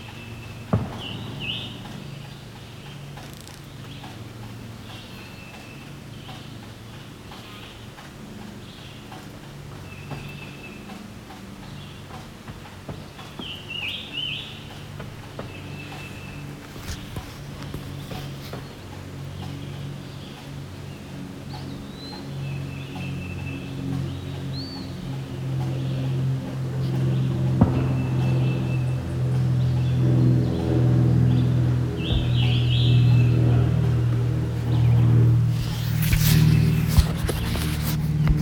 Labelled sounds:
Scarlet Tanager (Piranga olivacea)
- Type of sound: song